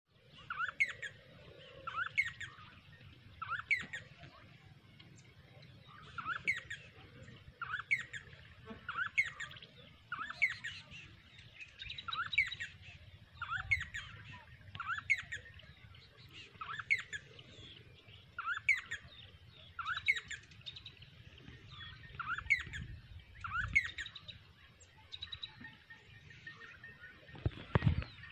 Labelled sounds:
D'Arnaud's Barbet (Trachyphonus darnaudii)
- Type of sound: song
- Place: Mandegee farm, oloitoktok, Kenya
- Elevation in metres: 1500
- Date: 2020-11-11 9:43